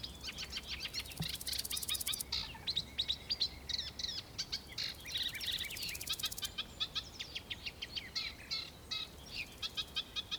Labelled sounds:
African Reed Warbler (Acrocephalus baeticatus)
- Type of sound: song